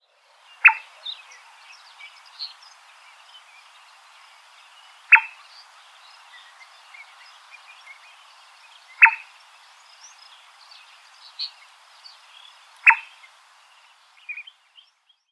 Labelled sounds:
Crimson-breasted Shrike (Laniarius atrococcineus)
- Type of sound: call
- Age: adult
- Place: City of Matlosana, Southern DC, North West, South Africa
- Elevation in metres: 1400
- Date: 2020-01-18 05:00
- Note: Possible alarm call from thornveld